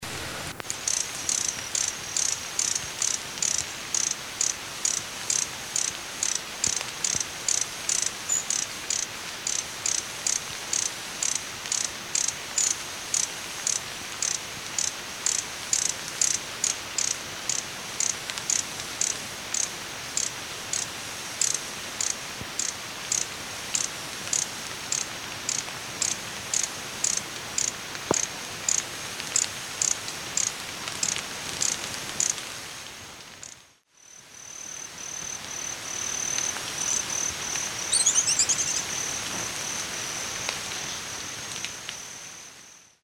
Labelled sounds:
Amazilia Hummingbird (Amazilis amazilia)
- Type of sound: call
- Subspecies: dumerilii
- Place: El Oro: Carcabon, Arenillas Ecological Reserve, Ecuador
- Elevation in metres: 20
- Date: 2002-08-03 9:00